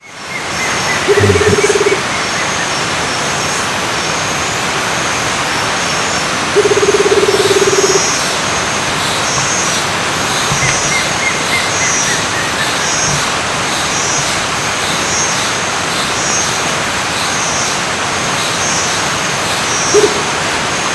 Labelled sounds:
Rufous Motmot (Baryphthengus martii)
- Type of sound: begging call, drumming, song
- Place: Cabaña Kawari, quebrada Piskuyaco. Miraflor (Cauca), Colombia
- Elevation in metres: 700
- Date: 2019-05-04 07:00